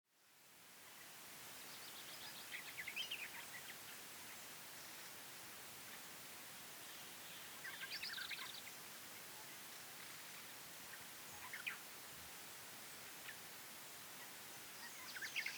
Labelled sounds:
Manchurian Bush Warbler (Horornis canturians)
- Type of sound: subsong
- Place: Laoyugou, Beijing, Beijing Shi, China
- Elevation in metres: 1100
- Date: 2019-08-10 07:40